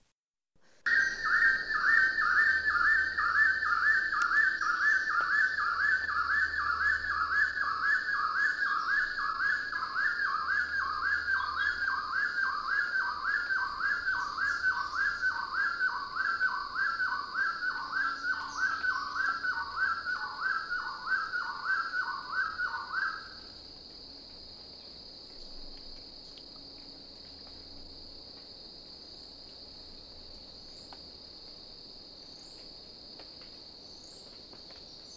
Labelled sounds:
Gorgeted Wood Quail (Odontophorus strophium)
- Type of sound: song
- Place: Inspección de Policía Virolín Cuchilla de la Vieja (Costilla del Fara), Virolín, Charalá, Santander, Colombia
- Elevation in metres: 1800
- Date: 2000-11-01